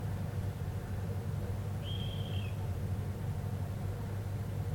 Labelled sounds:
Water Rail (Rallus aquaticus)
- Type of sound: nocturnal flight call
- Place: Montpellier, Hérault, Occitanie, France
- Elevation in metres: 40
- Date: 2020-05-27 00:05